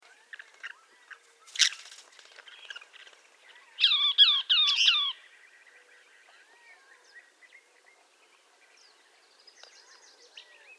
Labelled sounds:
Cassin's Kingbird (Tyrannus vociferans)
- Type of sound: call
- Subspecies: vociferans
- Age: adult
- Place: Carlisle Canyon, Grant County, New Mexico, United States
- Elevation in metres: 1400
- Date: 2018-06-01 05:21
- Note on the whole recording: including a couple of hovering interactions at the start and in the middle; different from any recorded earlier